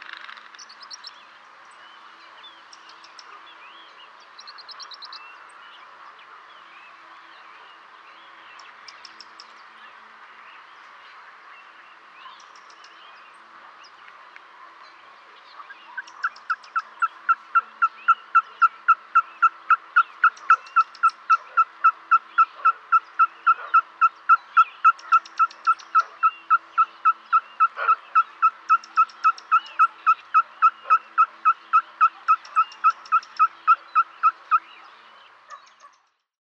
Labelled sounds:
Austral Pygmy Owl (Glaucidium nana)
- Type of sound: song